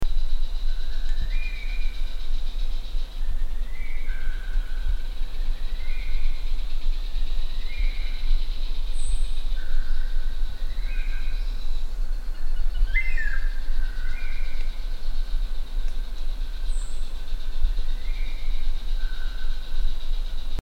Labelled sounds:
Black Hawk-Eagle (Spizaetus tyrannus)
- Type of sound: song
- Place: Reserva Biológica do Tinguá, Nova Iguaçu, RJ, Brazil
- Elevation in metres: 175
- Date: 2020-07-22 09:00
- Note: There were two birds in the high treetops, we managed to observe only one of them (adult). The other was far away. Boa Esperança trail